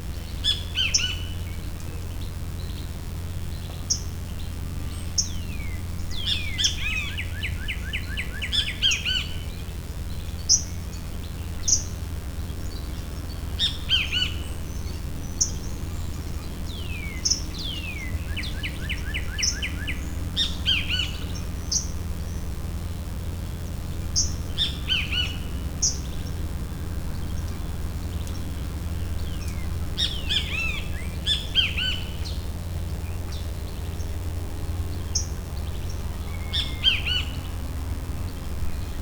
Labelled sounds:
Arctic Warbler (Phylloscopus borealis)
- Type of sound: call